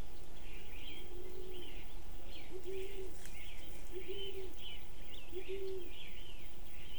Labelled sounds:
Chilean Pigeon (Patagioenas araucana)
- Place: Estancilla, Valdivia, Chile
- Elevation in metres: 10
- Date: 2024-02-05 07:00
- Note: Passive acoustic monitoring